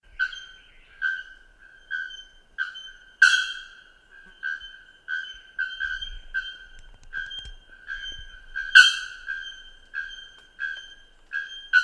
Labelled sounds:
Bare-throated Bellbird (Procnias nudicollis)
- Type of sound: song
- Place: Green Trail, Reserva Ecológica de Guapiaçu, RJ, Brazil
- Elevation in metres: 170
- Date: 2015-10-13 12:30